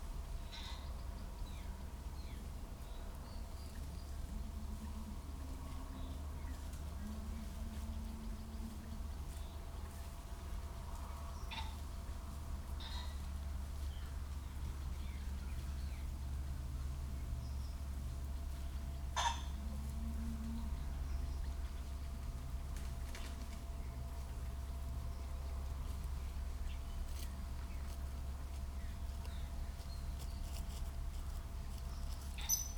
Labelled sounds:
Common Pheasant (Phasianus colchicus)